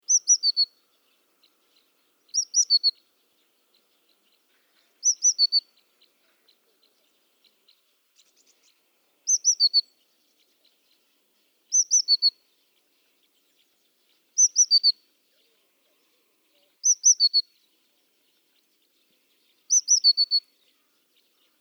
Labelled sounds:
Eurasian Blue Tit (Cyanistes caeruleus)
- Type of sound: song
- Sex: male
- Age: adult
- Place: Helgøya, Ringsaker, Hedmark, Norway
- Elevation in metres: 280
- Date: 2022-02-22 14:46